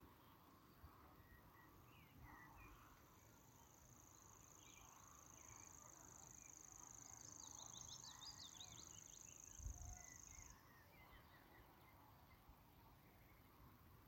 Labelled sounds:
Common Grasshopper Warbler (Locustella naevia)
- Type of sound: song
- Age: adult
- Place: Leeuwarden, Leeuwarden, Friesland, Netherlands
- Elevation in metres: 0
- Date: 2020-04-26 20:33